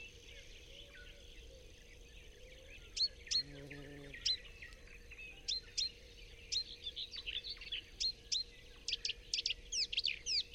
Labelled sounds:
Marsh Warbler (Acrocephalus palustris)
- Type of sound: song